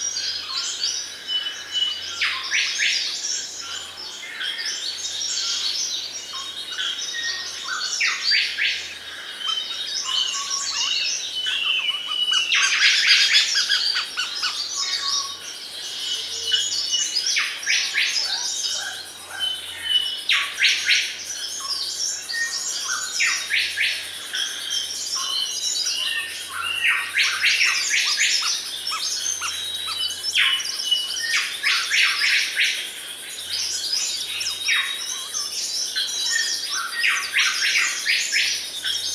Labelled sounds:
Hooded Whistler (Pachycephala implicata)
- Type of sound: song